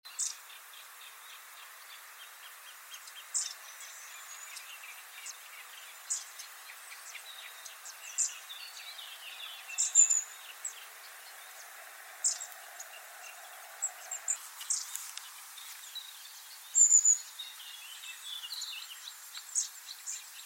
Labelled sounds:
Long-tailed Tit (Aegithalos caudatus)
- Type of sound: flight call
- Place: Estuário do Âncora, Caminha, Viana do Castelo, Portugal
- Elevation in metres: 0
- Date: 2021-04-15 12:20